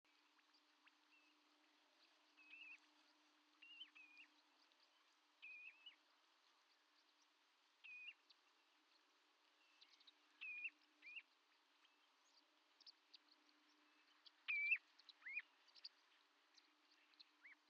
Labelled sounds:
Common Ringed Plover (Charadrius hiaticula)
- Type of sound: flight call
- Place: Camí del Serrallo, Delta de l'Ebre, Spain
- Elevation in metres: 0
- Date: 2023-02-20 13:00